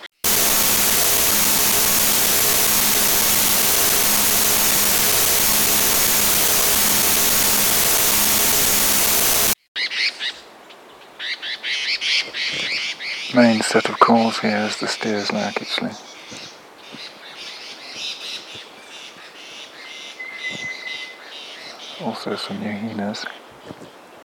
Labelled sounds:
Steere's Liocichla (Liocichla steerii)
- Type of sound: call